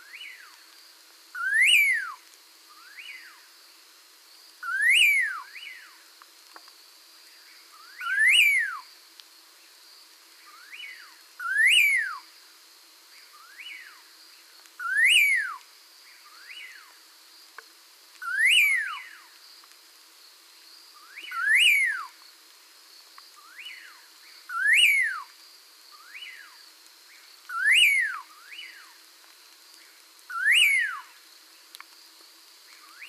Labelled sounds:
Pauraque (Nyctidromus albicollis)
- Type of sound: song